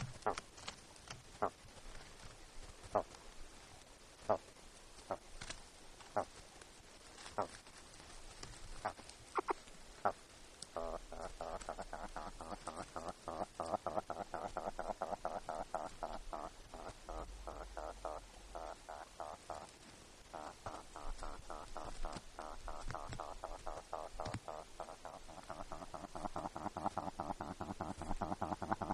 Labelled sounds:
Willow Ptarmigan (Lagopus lagopus)
- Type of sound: call